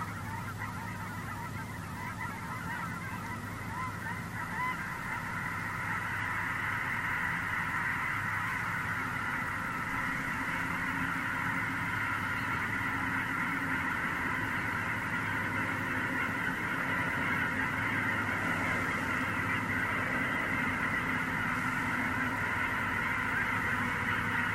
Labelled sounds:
Cackling Goose (Branta hutchinsii)